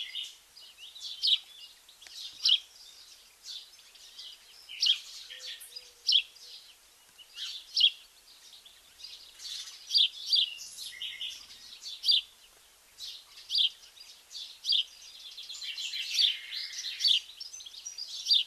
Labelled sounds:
House Sparrow (Passer domesticus)